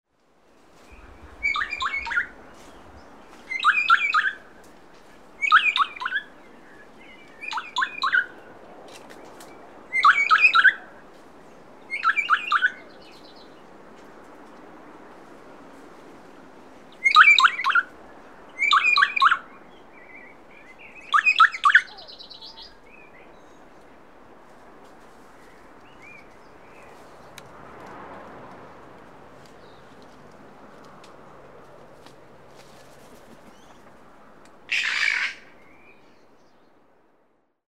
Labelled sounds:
New Zealand Kaka (Nestor meridionalis)
- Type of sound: call
- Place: Pilgrims Cottage, Oban, Southland District, Southland, New Zealand
- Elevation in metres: 20
- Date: 2016-12-19 14:00
- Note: Kaka sitting in a tree in a garden calling out to some other Kakas that had just flown over. In the end of the recording it takes off and gives a screeching call. Recording Equipment: Sennheiser ME 67, Sounddevices 702